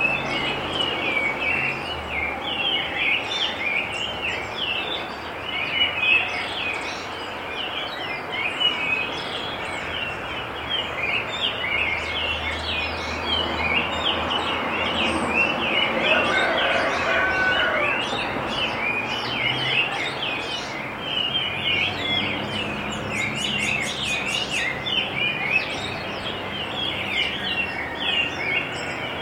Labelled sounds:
Great Thrush (Turdus fuscater)
- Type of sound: song